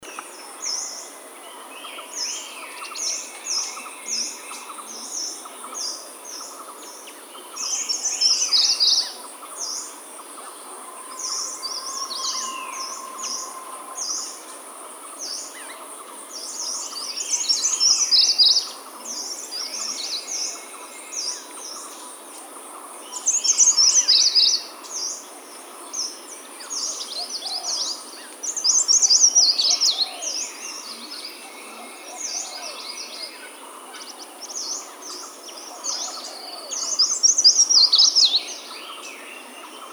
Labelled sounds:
Kloss's Leaf Warbler (Phylloscopus ogilviegranti)
- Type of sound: song
- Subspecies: klossi
- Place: east of Ho Tuyen Lam Lake, Dalat Plateau, Lam Ha District, Lâm Đồng, Vietnam
- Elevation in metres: 1550
- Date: 2014-03-04 07:05